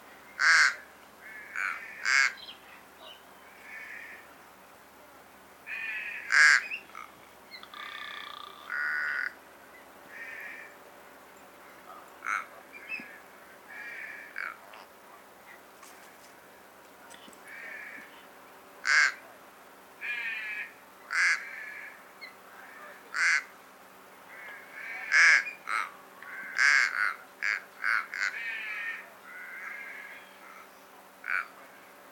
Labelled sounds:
Little Crow (Corvus bennetti)
- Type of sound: call
- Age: adult
- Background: Galah (Eolophus roseicapilla)
- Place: Marla, South Australia, Australia
- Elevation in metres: 320
- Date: 2019-12-15 14:00
- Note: Flock in trees in rest area beside roadhouse. Recording amplified (10dB), some noise removal (3dB) and high pass filter to 1000 Hz (6dB)